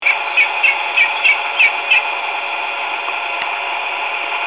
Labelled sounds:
White-throated Bulbul (Alophoixus flaveolus)
- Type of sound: call
- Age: adult
- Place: Homalin (near Nampagan), Hkamti, Sagaing Region, Myanmar
- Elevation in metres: 170
- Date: 2012-03-05 08:30